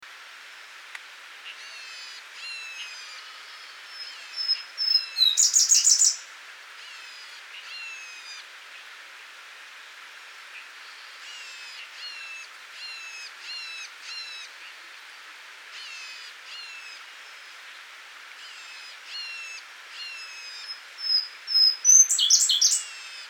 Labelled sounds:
Indian Blue Robin (Larvivora brunnea)
- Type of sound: song
- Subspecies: brunnea
- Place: Sela Pass, Arunachal Pradesh, India
- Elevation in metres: 2000
- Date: 2013-04-22 17:38
- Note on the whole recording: Same bird as XC201115